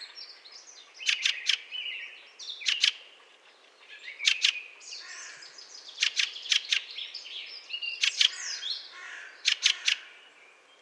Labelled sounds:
Fieldfare (Turdus pilaris)
- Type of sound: song